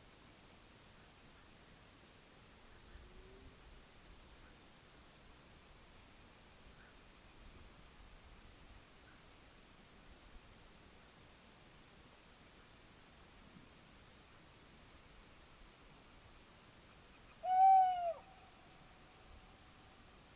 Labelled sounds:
Tawny Owl (Strix aluco)
- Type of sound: song